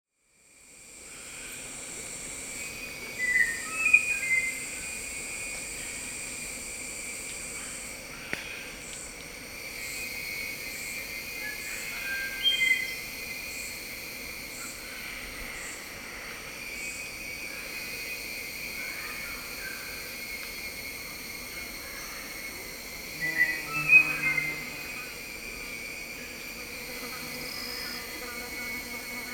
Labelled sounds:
Golden Myna (Mino anais)
- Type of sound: song
- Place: near Malagufuk, Klasow Valley, Sorong, Papua Barat, Indonesia
- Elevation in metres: 100
- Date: 2019-08-11 07:00